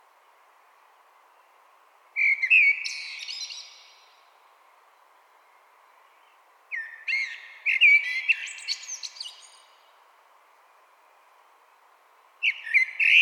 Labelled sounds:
Common Blackbird (Turdus merula)
- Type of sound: song